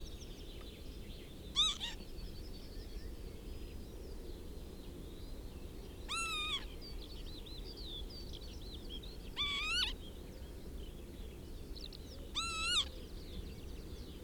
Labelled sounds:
Northern Lapwing (Vanellus vanellus)
- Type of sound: call, flight call
- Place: Ryedale District (near West Heslerton), North Yorkshire, England, United Kingdom
- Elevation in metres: 150
- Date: 2016-06-24 07:04